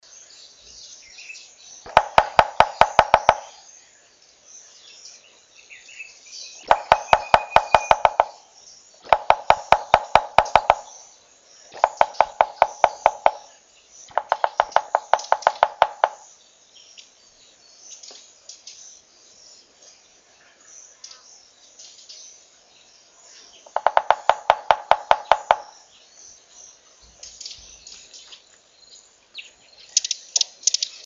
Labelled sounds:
Bearded Woodpecker (Chloropicus namaquus)
- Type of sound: call, drumming
- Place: South Luangwa National Park Home, Zambia
- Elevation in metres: 510
- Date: 2005-04-02 08:00